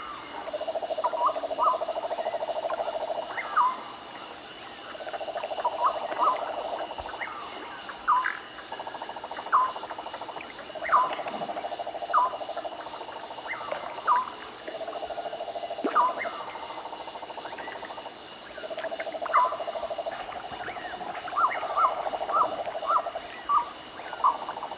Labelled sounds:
Band-tailed Nighthawk (Nyctiprogne leucopyga)